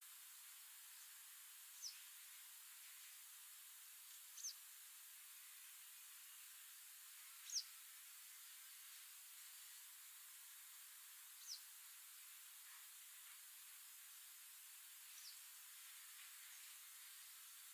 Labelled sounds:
Western Yellow Wagtail (Motacilla flava)
- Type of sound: flight call
- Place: Arnhem, Arnhem, Gelderland, Netherlands
- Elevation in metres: 40
- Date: 2016-09-13 07:05